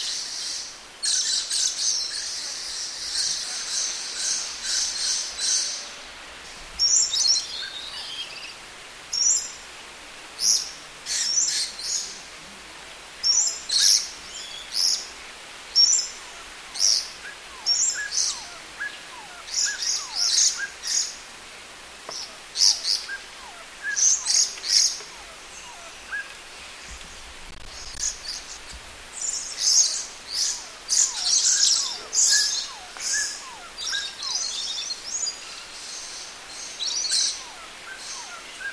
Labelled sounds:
Olive-headed Lorikeet (Trichoglossus euteles)
- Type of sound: call